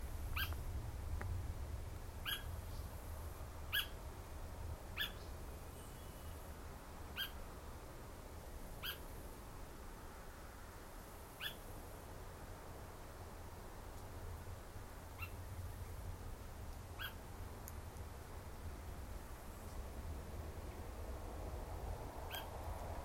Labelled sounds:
Unicolored Tapaculo (Scytalopus unicolor)
- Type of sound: call
- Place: KM158, just W of Abra El Gavilan, dpto. Cajamarca, Peru
- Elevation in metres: 3027
- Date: 2011-06-24 16:57